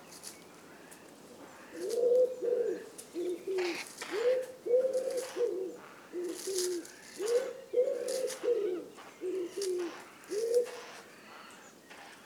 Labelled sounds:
Common Wood Pigeon (Columba palumbus)
- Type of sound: song